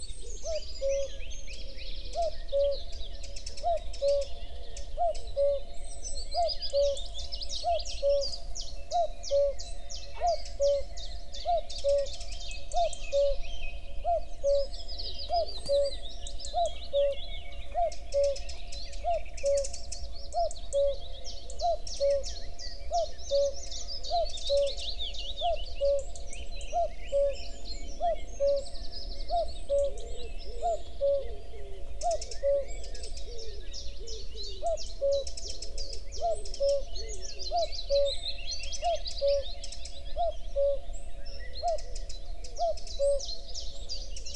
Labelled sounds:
Common Cuckoo (Cuculus canorus)
- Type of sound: song
- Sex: male
- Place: Bishops Wood, near Chipnall, Shropshire/Staffordshire, England, United Kingdom
- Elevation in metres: 140
- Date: 2020-05-14 07:00